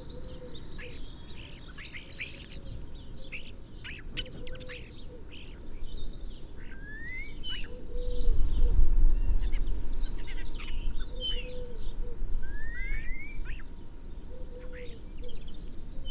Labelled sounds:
Common Starling (Sturnus vulgaris)